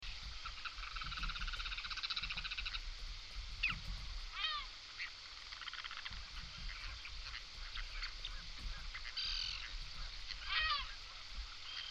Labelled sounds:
Ruddy Turnstone (Arenaria interpres)
- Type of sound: call
- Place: Quill Lakes, Rd 640, Saskatchewan, Canada
- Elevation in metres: 500
- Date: 2014-05-28 11:00